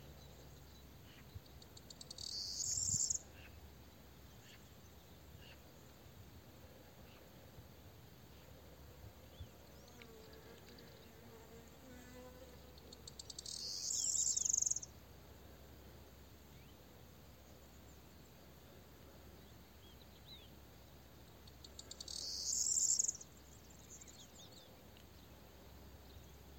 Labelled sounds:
Crested Lark (Galerida cristata)
- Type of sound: flight call, song
- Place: Cuenca Alta del Manzanares (near Colmenar Viejo), Madrid, Comunidad de Madrid, Spain
- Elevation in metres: 1000
- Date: 2020-05-03 10:11
- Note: Grabado en amplias praderas de pasto. Grabación amplificada